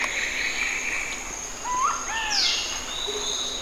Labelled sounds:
Scaly-breasted Woodpecker (Celeus grammicus)
- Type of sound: song
- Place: Gareno Lodge, Napo, Ecuador
- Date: 2006-02-18 08:30
- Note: ID certainty 100%. (Archiv. tape 193 side A track 31 seq. A)